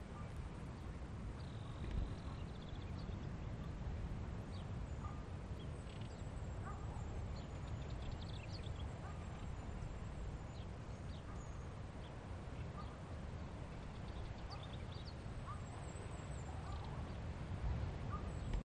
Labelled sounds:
House Wren (Troglodytes aedon)
- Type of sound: song
- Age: adult
- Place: El Quisco Norte, Chile
- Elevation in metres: 1
- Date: 2021-07-26 11:30